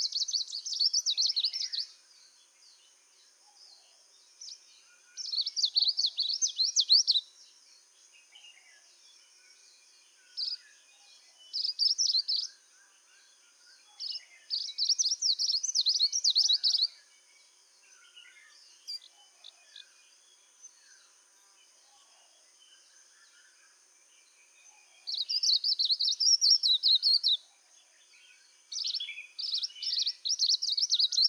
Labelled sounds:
Two-barred Warbler (Phylloscopus plumbeitarsus)